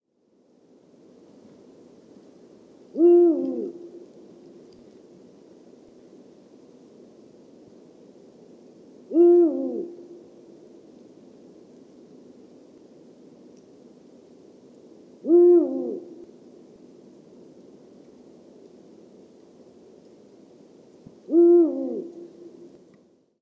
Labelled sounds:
Eurasian Eagle-Owl (Bubo bubo)
- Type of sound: song
- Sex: male
- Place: Umeå stad, Västerbottens län, Sweden
- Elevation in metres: 10
- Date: 2020-03-14 19:30